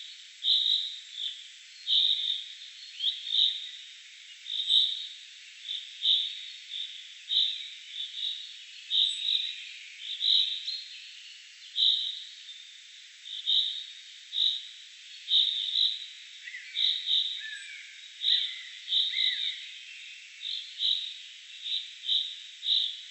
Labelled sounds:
Common Chaffinch (Fringilla coelebs)